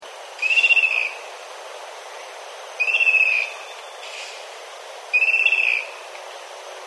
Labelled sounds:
White-bellied Pygmy Tyrant (Myiornis albiventris)
- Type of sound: song
- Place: Serranía Pilón, Pilón Lajas Biosphere Reserve, Beni, Bolivia
- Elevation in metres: 350
- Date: 1997-04-10 12:22
- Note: At 810 m